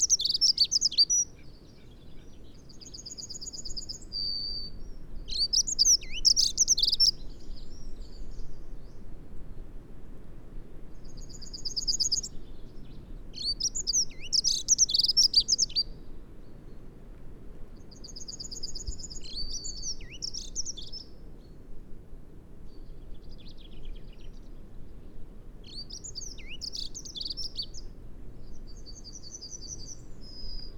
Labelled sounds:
Dunnock (Prunella modularis)
- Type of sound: song
- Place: Ryedale District (near West Lutton), North Yorkshire, England, United Kingdom
- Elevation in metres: 100
- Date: 2017-03-05 08:23